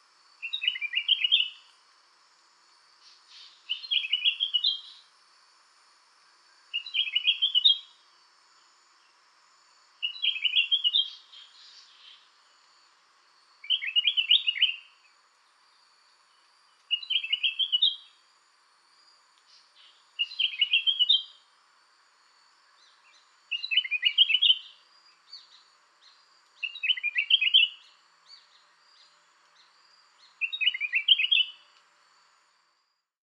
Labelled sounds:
Spectacled Bulbul (Ixodia erythropthalmos)
- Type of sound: song